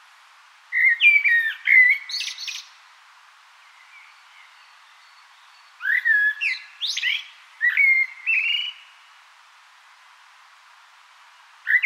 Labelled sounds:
Common Blackbird (Turdus merula)
- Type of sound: song